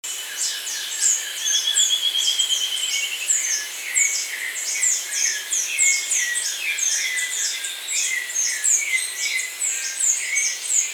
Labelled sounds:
Rufous-backed Antvireo (Dysithamnus xanthopterus)
- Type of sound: song
- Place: Serra da Bocaina State Park. Parati-Cunha road, Brazil
- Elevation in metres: 750
- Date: 2003-01-02 05:16
- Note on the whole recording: montane forest - two takes, natural and after playback